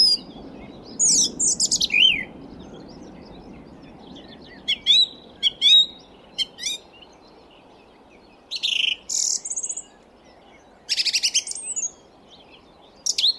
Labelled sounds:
Song Thrush (Turdus philomelos)
- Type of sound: song